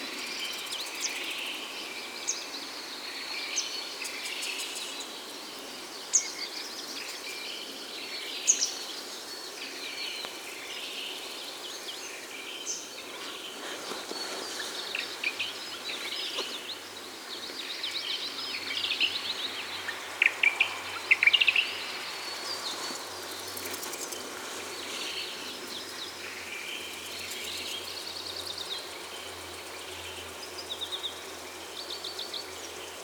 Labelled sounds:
Grey Wagtail (Motacilla cinerea)
- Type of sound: flight call
- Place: Bol'shaya Rechka, Irkutsky District, Irkutskaya oblast', Russian Federation
- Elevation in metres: 460
- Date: 2019-06-29 08:00